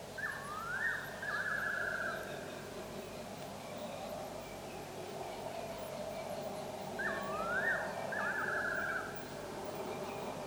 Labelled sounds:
Fiery-necked Nightjar (Caprimulgus pectoralis)
- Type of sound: call